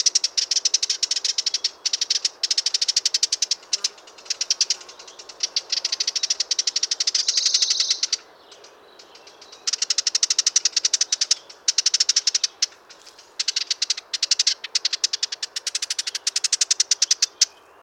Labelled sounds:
Sardinian Warbler (Curruca melanocephala)